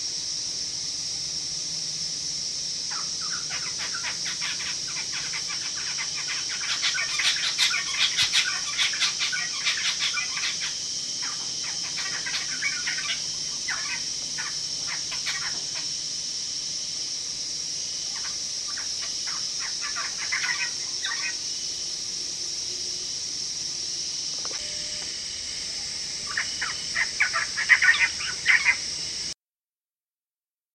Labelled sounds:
Spangled Drongo (Dicrurus bracteatus)
- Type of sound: song